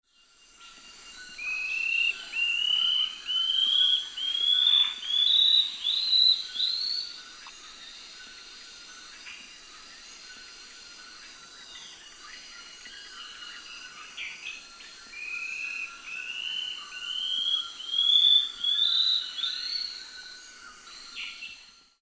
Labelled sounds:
Xingu Scale-backed Antbird (Willisornis vidua)
- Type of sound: song
- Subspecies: nigrigula
- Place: Cristalino Jungle Lodge, MT, Brazil
- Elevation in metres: 200
- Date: 2011-08-06 7:50